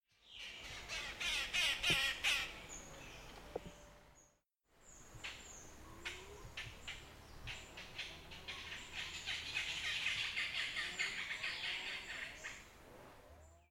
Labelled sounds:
Seychelles Bulbul (Hypsipetes crassirostris)
- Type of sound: call, flight call
- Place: La Digue, La Digue, Seychelles
- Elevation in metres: 50
- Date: 2019-10-20 13:00
- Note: Bird calling loudly whilst flying over path; second cut taken several minutes later of bird giving agitated calling. Not certain if same individual involved